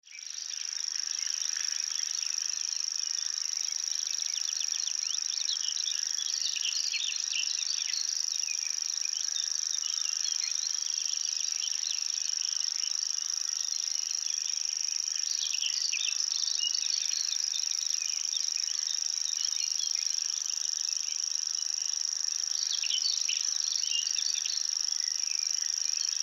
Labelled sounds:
Common Grasshopper Warbler (Locustella naevia)
- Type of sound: song
- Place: Bunnik, Bunnik, Utrecht, Netherlands
- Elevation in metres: 0
- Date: 2020-05-05 06:16